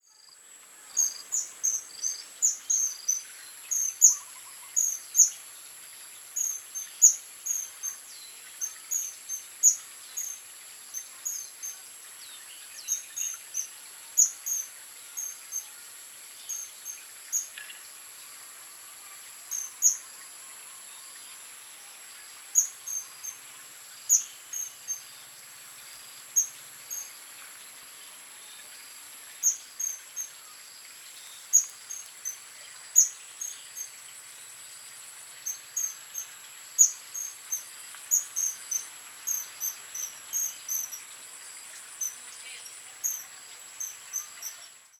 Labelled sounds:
Blue-eared Kingfisher (Alcedo meninting)
- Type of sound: song
- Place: Sumatra, Kabupaten Pelalawan, Riau, Indonesia
- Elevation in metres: 10
- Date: 2020-11-22 17:00
- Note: HPF@500 -6dB Amplify = -3dB Fade In Fade Out Kingfisher pair flew into some bushes next to a stream/drain. Pair was vocalizing nearby